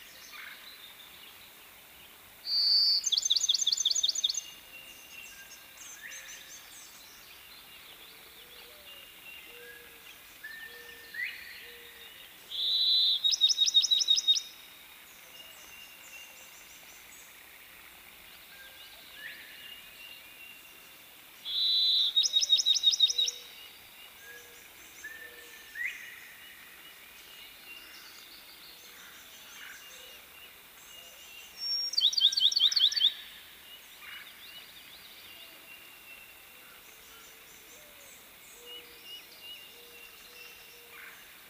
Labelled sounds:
Bachman's Sparrow (Peucaea aestivalis)
- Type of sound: song